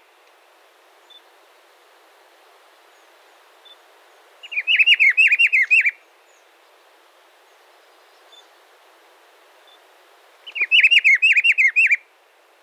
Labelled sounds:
Rufous-browed Peppershrike (Cyclarhis gujanensis)
- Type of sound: song